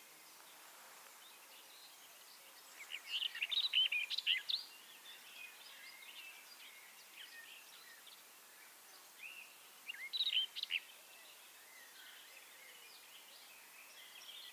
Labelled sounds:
Barred Warbler (Curruca nisoria)
- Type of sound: song